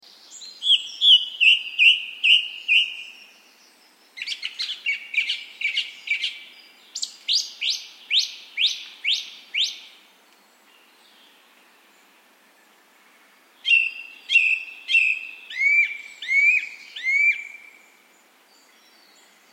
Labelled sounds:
Song Thrush (Turdus philomelos)
- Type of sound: song
- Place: Northaw, Herts, United Kingdom
- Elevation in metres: 100
- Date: 2010-04-01